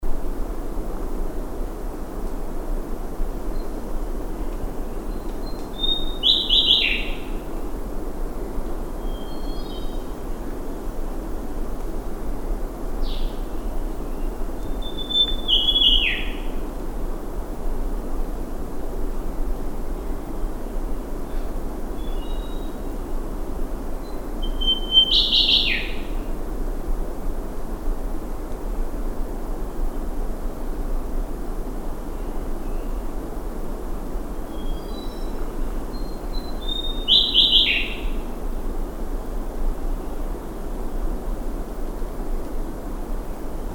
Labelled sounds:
Grey-bellied Tesia (Tesia cyaniventer)
- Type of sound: song
- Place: Gaoligongshan National Nature Reserve, China
- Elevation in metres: 1800
- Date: 2002-09-01 10:12